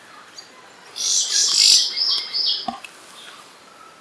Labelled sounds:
Yellow-green Grosbeak (Caryothraustes canadensis)
- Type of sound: song
- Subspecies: brasiliensis
- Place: Reserva Natural da Vale - Linhares, Espirito Santo, Brazil
- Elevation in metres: 70
- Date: 2019-10-18 6:11